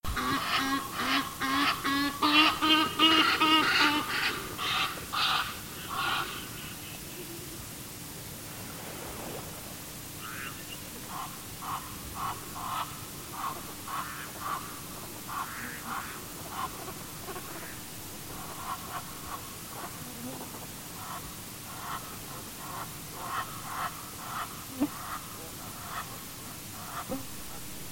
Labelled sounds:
Egyptian Goose (Alopochen aegyptiaca)
- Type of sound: call
- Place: Grahamstown, Western District, Eastern Cape, South Africa
- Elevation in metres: 280
- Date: 2016-05-04 15:30
- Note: A number of these geese seen on a settling pond